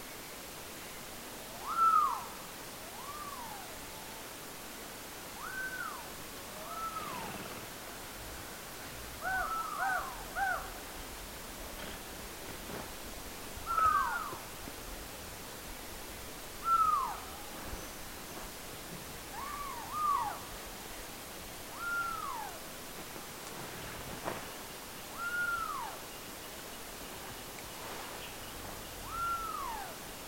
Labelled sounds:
Bar-tailed Trogon (Apaloderma vittatum)
- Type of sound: call